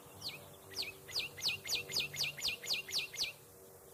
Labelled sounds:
Northern Cardinal (Cardinalis cardinalis)
- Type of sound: song
- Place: Tombstone, Cochise County, Arizona, United States
- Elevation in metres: 1300
- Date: 2013-04-28 10:30